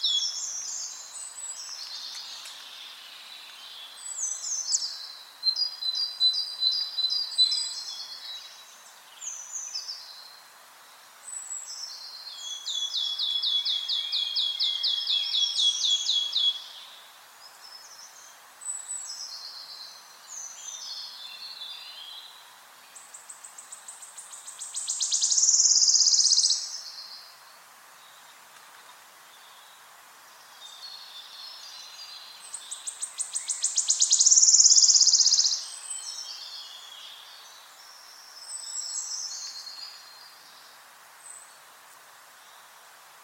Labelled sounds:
Wood Warbler (Phylloscopus sibilatrix)